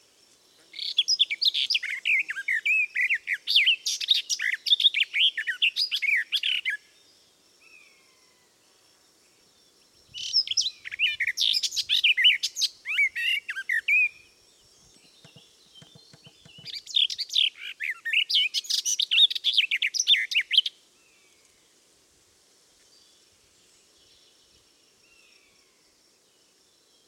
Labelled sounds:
Garden Warbler (Sylvia borin)
- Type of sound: song
- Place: Saint-Hilarion, Yvelines, Île-de-France, France
- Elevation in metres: 170
- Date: 2020-06-02 10:00